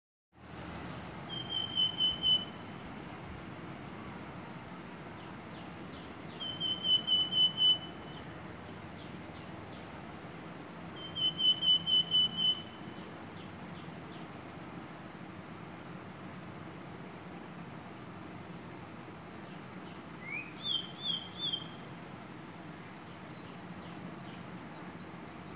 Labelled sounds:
Common Iora (Aegithina tiphia)
- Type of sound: song
- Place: Tirupati, Chittoor, Andhra Pradesh, India
- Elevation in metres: 160
- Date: 2019-10-03 15:00